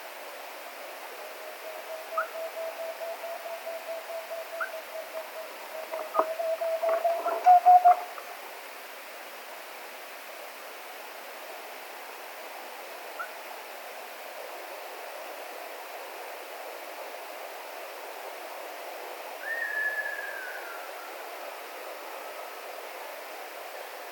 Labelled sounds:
Boreal Owl (Aegolius funereus)